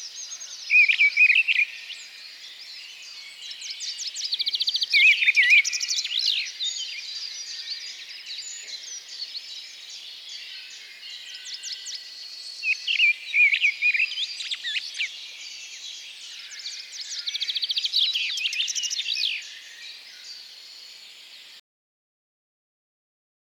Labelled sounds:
Mistle Thrush (Turdus viscivorus)
- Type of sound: song